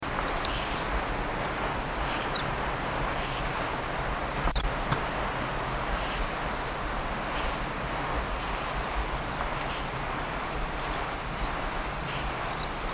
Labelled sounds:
Boulder Finch (Idiopsar brachyurus)
- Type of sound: call
- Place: Cuzco; Mantanay; not far from Urubamba, Peru
- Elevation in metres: 4200
- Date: 2003-10-31
- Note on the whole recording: Previously published on AVoCet as AV10376. Certainty: 100%. ID determined by: not specifically indicated; recordist normally sees birds recorded and indicates if any question; matches 2 XC cuts. GPS: very rough estimate from Google Earth. Habitat: open short grass with lots of boulders, fairly flat area. quiet tzip